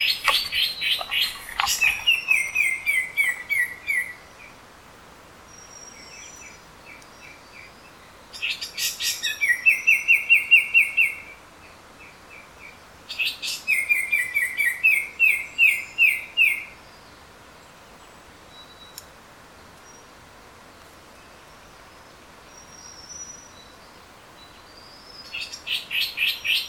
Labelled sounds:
Penan Bulbul (Alophoixus ruficrissus)
- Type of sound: call, song
- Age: adult
- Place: Liwagu River trail, Mount Kinabalu, Sabah, Borneo, Malaysia
- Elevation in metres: 1700
- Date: 2020-03-13 07:17